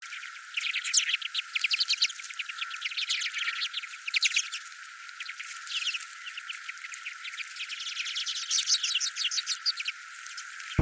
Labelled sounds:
Common Redpoll (Acanthis flammea)
- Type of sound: call, flight call
- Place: Cheboksary, gorod Cheboksary, Chuvash Republic, Russian Federation
- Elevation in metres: 150
- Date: 2014-03-30 07:00